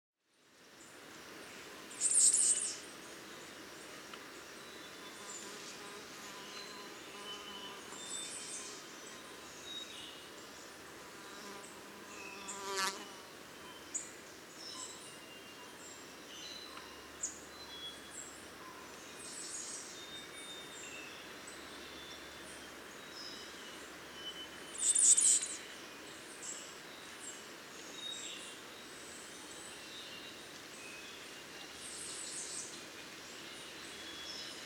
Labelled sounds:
Peg-billed Finch (Acanthidops bairdi)